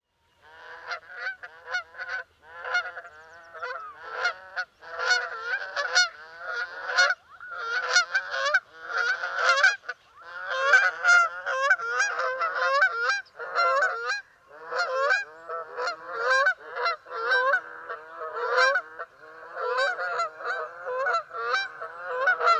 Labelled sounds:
Canada Goose (Branta canadensis)
- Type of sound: distance call, flight call
- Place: Tullgarnsnäs, Hölö, Södermanland, Sweden
- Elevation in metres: 0
- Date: 2021-09-26 07:42
- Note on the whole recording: Recorded: General observations: Muddy shore of a shallow sea bay. Wet pastures in the sorroundings. Six canada geese fly by while calling, generating an echo at the latter part of the recording (the sound bounces against a mountainside on an island). Clear skies. Temperature: 6°C/42.8°F. No wind. Recording remarks: According to NatureGuides (2020) the flight call is harder and higher pitched than the contact call of e.g. a feeding flock, compare e.g. with XC598177. Other distinguishable species: Sound classification and rendering: NatureGuides, 2020, Birds of Western Palearctic, AppStore Recording equipment: Dodotronic Hi-sound Stereo AOL Parabolic Microphone, Sony PCM-A10 Recorder